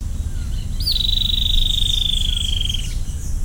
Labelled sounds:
Streak-headed Woodcreeper (Lepidocolaptes souleyetii)
- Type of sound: song
- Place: Gamboa, Colon province, Panama
- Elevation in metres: 30
- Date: 2017-07-04 08:00
- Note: Singing in a tree about 5 m above me. Recording was normalized to -3 dB